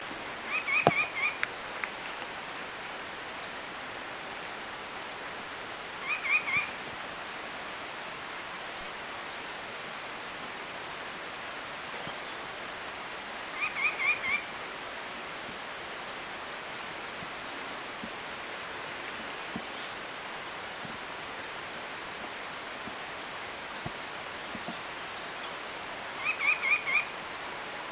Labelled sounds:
White-breasted Nuthatch (Sitta carolinensis)
- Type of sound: song
- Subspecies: aculeata
- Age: juvenile
- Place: Sherman Pass Road/Road 22S12 junction, Sierra Nevada, Tulare County, California, United States
- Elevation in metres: 1800
- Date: 2017-07-09 08:35